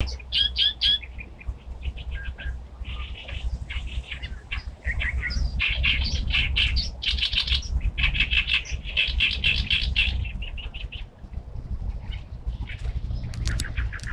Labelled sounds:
Oriental Reed Warbler (Acrocephalus orientalis)
- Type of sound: call, song
- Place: Beijing, Bei Jing Shi, China
- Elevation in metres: 60
- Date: 2023-05-20 18:30